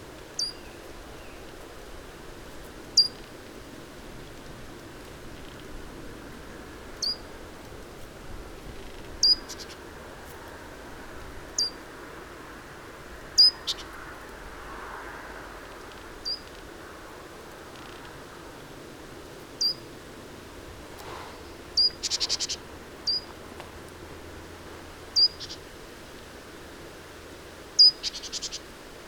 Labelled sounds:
Great Tit (Parus major)